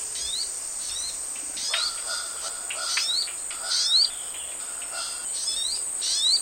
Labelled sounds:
Olive-backed Sunbird (Cinnyris jugularis)
- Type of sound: call
- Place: Weda, Central Halmahera, North Maluku, Indonesia
- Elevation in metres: 200
- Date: 2013-09-17 09:30